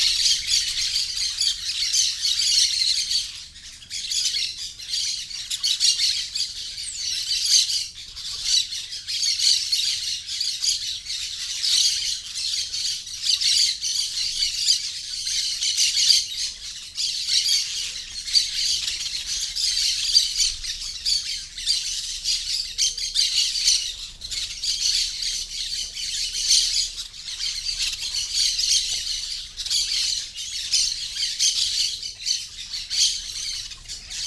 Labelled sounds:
Yellow-chevroned Parakeet (Brotogeris chiriri)
- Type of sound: song